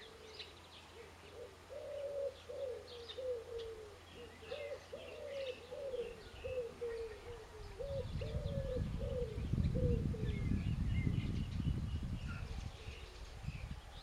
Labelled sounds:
Common Wood Pigeon (Columba palumbus)
- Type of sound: song